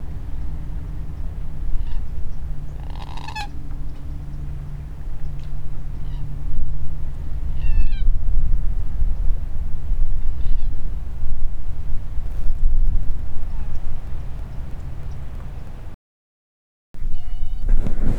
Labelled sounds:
Common Gallinule (Gallinula galeata)
- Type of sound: call
- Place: Titusville, Brevard County, Florida, United States
- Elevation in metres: 0
- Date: 2023-02-03 09:00
- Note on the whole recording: Unmodified recording except for replacing 29 seconds of no call with 1 second of silence. Several Common Gallinules were calmly foraging near mangrove roots. I could see one bird's bill opening to emit these soft calls. Recorded from the car. Gale predicted several miles north of this location and rain expected here in another hour